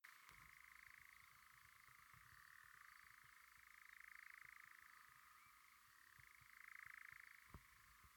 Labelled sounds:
European Nightjar (Caprimulgus europaeus)
- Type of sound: call
- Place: El Balcó VNG, Catalunya, Spain
- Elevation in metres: 280
- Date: 2020-05-02 21:23